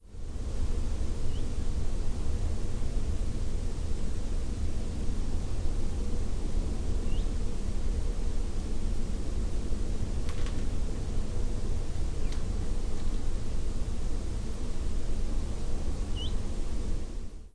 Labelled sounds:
Common Chiffchaff (Phylloscopus collybita)
- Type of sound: call, nocturnal flight call
- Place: Great Britain (near Biggleswade), Central Bedfordshire, England, United Kingdom
- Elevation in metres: 30
- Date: 2019-04-24 01:00